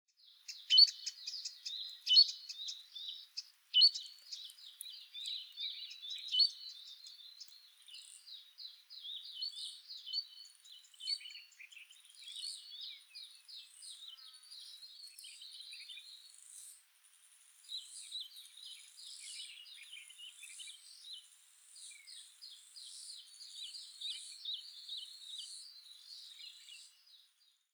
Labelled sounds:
Hill Prinia (Prinia superciliaris)
- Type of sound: call
- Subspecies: superciliaris
- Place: Muang Nan Highlands (Buffalo farm area), Luang Prabang, Laos
- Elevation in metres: 1700
- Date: 2023-04-16 09:45